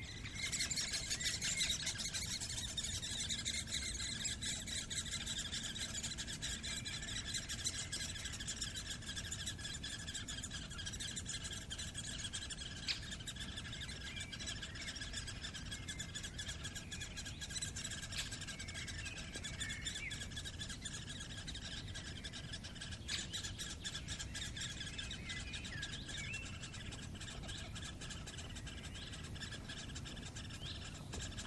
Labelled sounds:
Great Spotted Woodpecker (Dendrocopos major)
- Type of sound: begging call